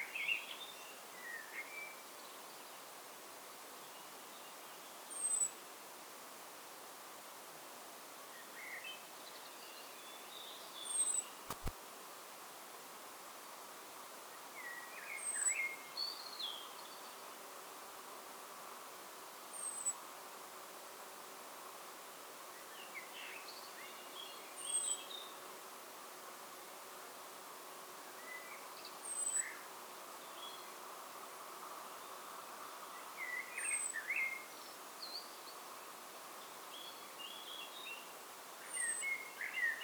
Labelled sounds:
European Robin (Erithacus rubecula)
- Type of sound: call